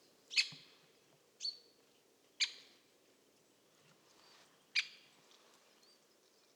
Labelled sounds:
Great Spotted Woodpecker (Dendrocopos major)
- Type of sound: call
- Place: Grande-Rivière Château, Jura, Bourgogne-Franche-Comté, France
- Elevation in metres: 1100
- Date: 2021-03-28 08:00